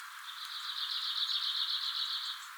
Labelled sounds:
Arctic Warbler (Phylloscopus borealis)
- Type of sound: song
- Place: Rechka Mishiha village at Baikal Ringing Station, Tankhoy, Irkutsk, Russian Federation
- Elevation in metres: 461
- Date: 2018-05-27 14:15